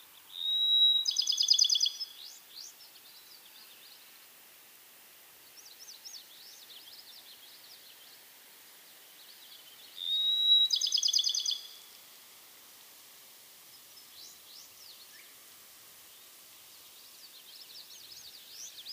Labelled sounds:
Bachman's Sparrow (Peucaea aestivalis)
- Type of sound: song